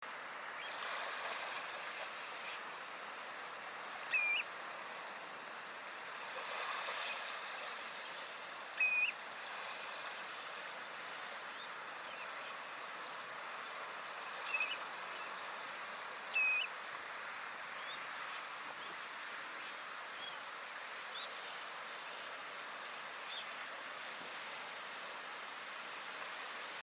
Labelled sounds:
Common Ringed Plover (Charadrius hiaticula)
- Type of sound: call
- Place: Praia Norte, Viana do Castelo, Portugal
- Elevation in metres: 0
- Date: 2019-09-28 17:26